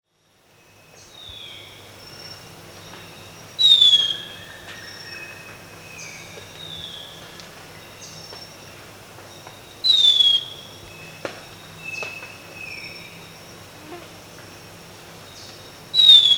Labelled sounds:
Tawny-faced Gnatwren (Microbates cinereiventris)
- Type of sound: call
- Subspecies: cinereiventris
- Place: Pichincha: Río Guaycuyacu, Ecuador
- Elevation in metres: 750
- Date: 2002-07-24